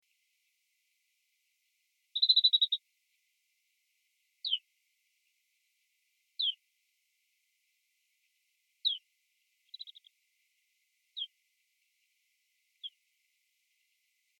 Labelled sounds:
Snow Bunting (Plectrophenax nivalis)
- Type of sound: flight call
- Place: Solberga, Sweden
- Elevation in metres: 40
- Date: 2018-10-19 01:49
- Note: Migrating during night